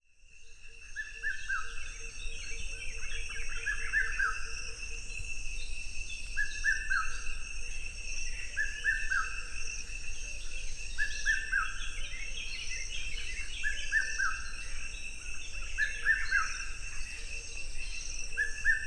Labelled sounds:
Red-chested Cuckoo (Cuculus solitarius)
- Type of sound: song
- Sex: male
- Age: adult
- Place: New Eddubiase Forest South entrance, Ghana
- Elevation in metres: 180
- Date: 2023-08-13 07:00
- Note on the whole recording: Location approximate. Bird calling from forest. Seen poorly in flight only